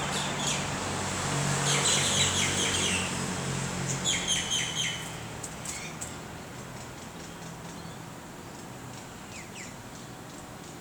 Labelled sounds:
Common Myna (Acridotheres tristis)